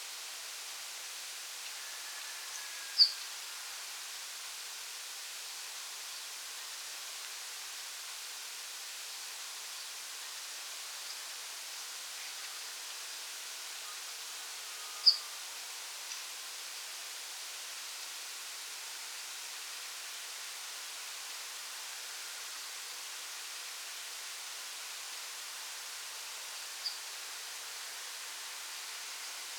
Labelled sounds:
Ortolan Bunting (Emberiza hortulana)
- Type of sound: flight call, nocturnal flight call
- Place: Arnhem, Arnhem, Gelderland, Netherlands
- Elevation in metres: 10
- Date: 2019-08-24 04:58
- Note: 3 calls given during nocturnal migration